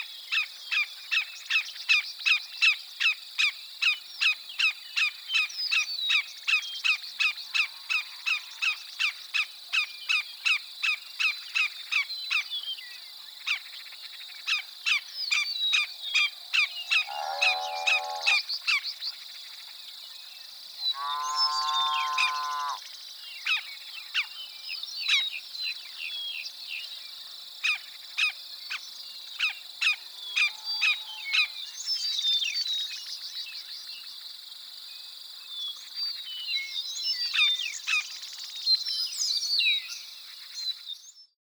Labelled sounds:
Greater Yellowlegs (Tringa melanoleuca)